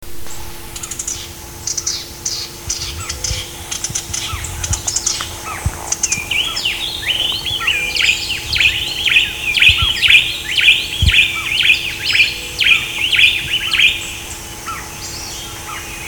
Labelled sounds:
Superciliated Wren (Cantorchilus superciliaris)
- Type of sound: call, song
- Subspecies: superciliaris
- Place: Hotel Atamari, 3km S Rio Ayampe, Manabi, Ecuador
- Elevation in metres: 75
- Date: 2001-04-18 11:00